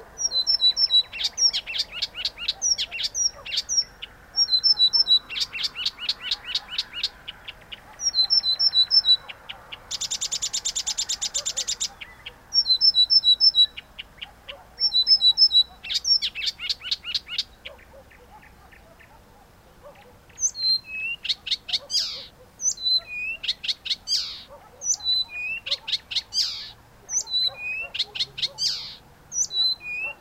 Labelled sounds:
Blyth's Reed Warbler (Acrocephalus dumetorum)
- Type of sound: song